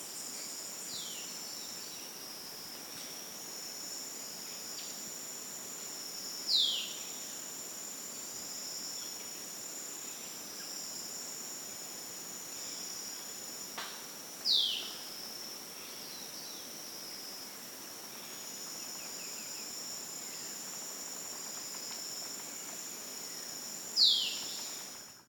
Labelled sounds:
Fulvous Shrike-Tanager (Lanio fulvus)
- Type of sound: call